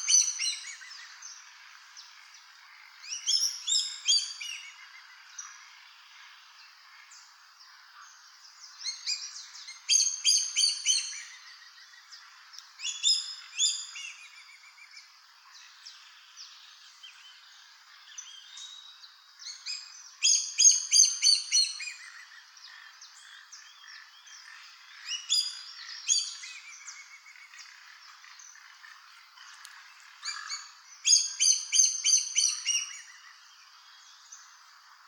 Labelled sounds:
Common Black Hawk (Buteogallus anthracinus)
- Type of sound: song